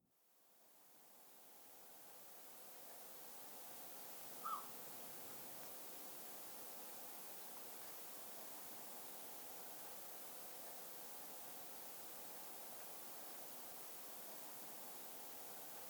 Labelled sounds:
Eurasian Bittern (Botaurus stellaris)
- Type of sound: flight call
- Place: Ida Gerhard, Netherlands
- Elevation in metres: 10
- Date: 2021-07-22 03:18